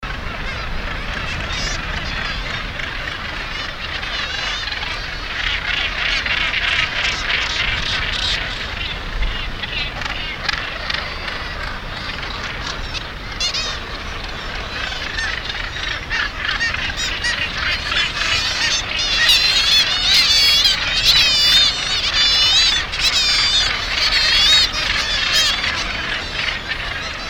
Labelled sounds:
Northern Gannet (Morus bassanus)
- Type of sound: call, flight call
- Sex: female, male
- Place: Bempton, East Riding of Yorkshire, England, United Kingdom
- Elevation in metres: 40
- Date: 2011-04-09 06:40
- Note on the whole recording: Gannet colony soundscape at RSPB Bempton Cliffs ... recorded with a dummy head